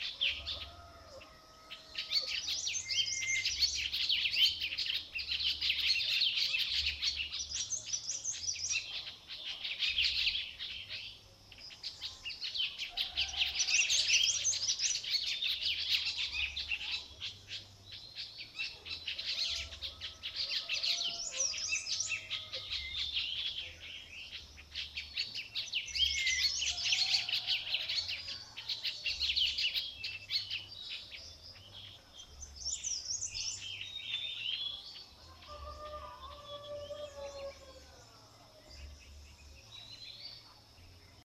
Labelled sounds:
Ashy Drongo (Dicrurus leucophaeus)
- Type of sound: call